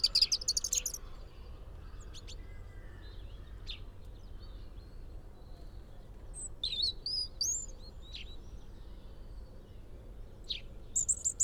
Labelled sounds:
European Robin (Erithacus rubecula)
- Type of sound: song